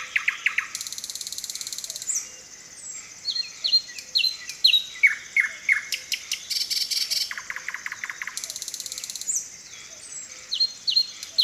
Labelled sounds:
Thrush Nightingale (Luscinia luscinia)
- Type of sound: song